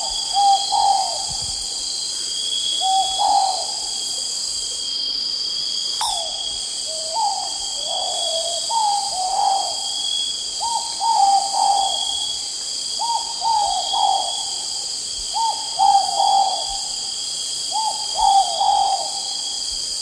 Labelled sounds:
Ochre-bellied Boobook (Ninox ochracea)